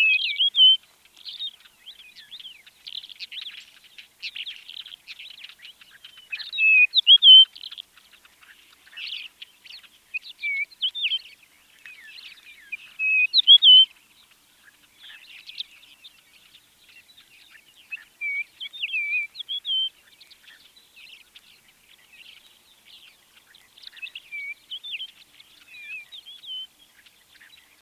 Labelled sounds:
Red-winged Lark (Mirafra hypermetra)
- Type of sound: song